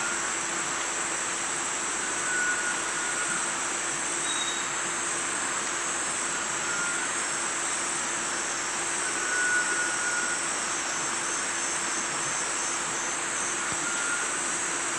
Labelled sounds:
Sunbittern (Eurypyga helias)